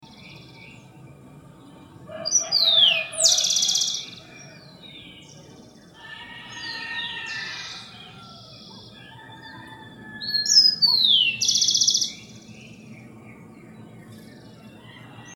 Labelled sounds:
Rufous-collared Sparrow (Zonotrichia capensis)
- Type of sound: song
- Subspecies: costaricensis
- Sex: male
- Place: Cajicá, Cajicá, Cundinamarca, Colombia
- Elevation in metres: 2600
- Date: 2020-02-12 06:00